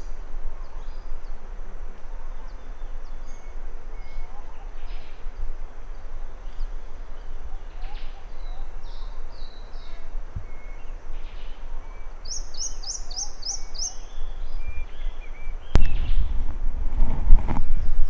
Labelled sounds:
Mistletoebird (Dicaeum hirundinaceum)
- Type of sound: song